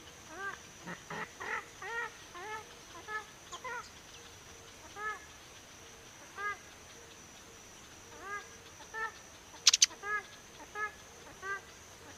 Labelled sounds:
Western Swamphen (Porphyrio porphyrio)
- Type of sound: call